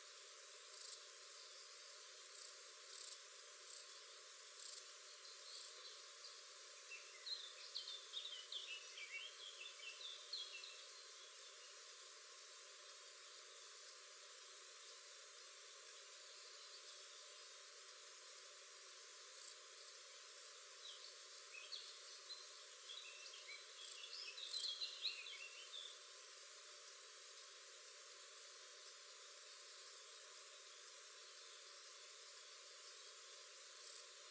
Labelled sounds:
Eurasian Blackcap (Sylvia atricapilla)
- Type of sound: song